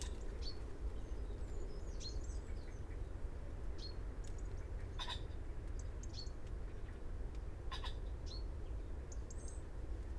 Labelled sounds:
Common Pheasant (Phasianus colchicus)
- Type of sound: call